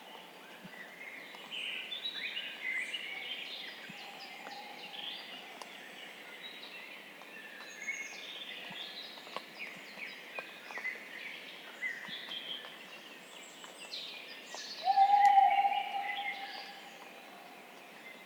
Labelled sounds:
Tawny Owl (Strix aluco)
- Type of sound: song